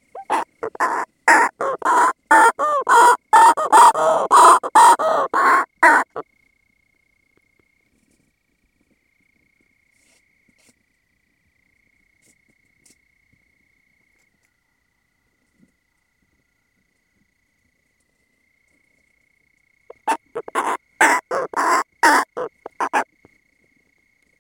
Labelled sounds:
Townsend's Shearwater (Puffinus auricularis)
- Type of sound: call